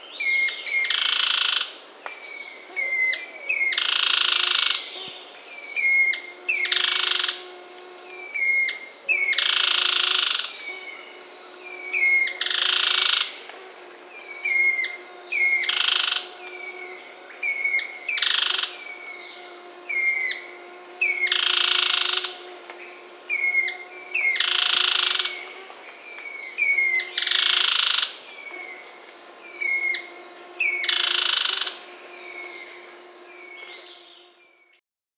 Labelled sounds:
Eastern Woodhaunter (Automolus subulatus)
- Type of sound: song